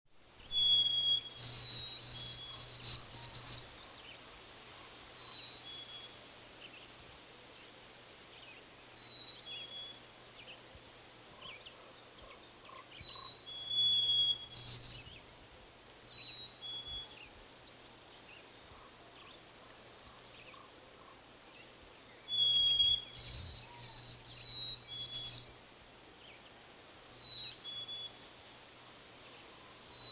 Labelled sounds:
White-throated Sparrow (Zonotrichia albicollis)
- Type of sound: song
- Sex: male
- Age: adult
- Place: Springfield (near Winnipeg), Division No. 12, Manitoba, Canada
- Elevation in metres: 240
- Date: 1989-05-22 07:00
- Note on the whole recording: Sennheiser Mic. with Marantz Recorder, mono recording